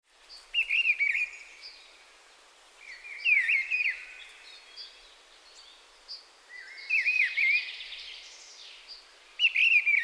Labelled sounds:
Mistle Thrush (Turdus viscivorus)
- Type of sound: song
- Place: Gmina Lipowiec Kościelny, mławski, mazowieckie, Poland
- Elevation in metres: 170
- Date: 2017-04-02 12:00